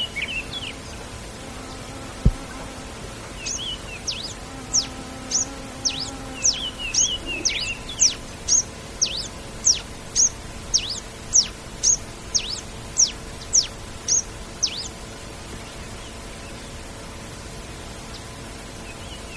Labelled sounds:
Rusty-browed Warbling Finch (Microspingus erythrophrys)
- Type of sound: dawn song